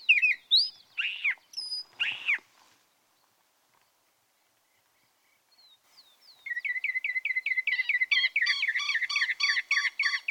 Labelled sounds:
Patagonian Mockingbird (Mimus patagonicus)
- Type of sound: song